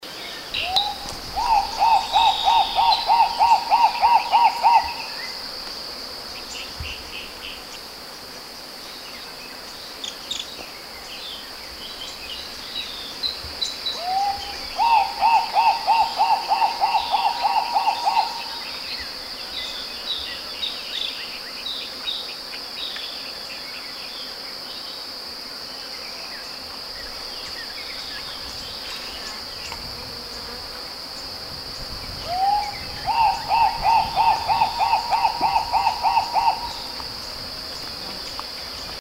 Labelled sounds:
Bannerman's Turaco (Tauraco bannermani)
- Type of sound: Song
- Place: Kilum Ijim Protected Area, Lake Oku, Cameroon
- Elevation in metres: 2300
- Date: 2012-04-04
- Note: Singing from the canopy of a large tree